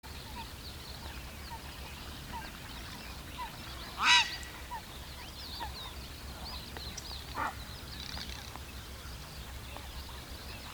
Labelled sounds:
Grey Heron (Ardea cinerea)
- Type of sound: flight call
- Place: Priyutnoye, Priyutnenskiy rayon, Respublika Kalmykiya, Russian Federation
- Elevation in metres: 20
- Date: 2017-04-14 05:00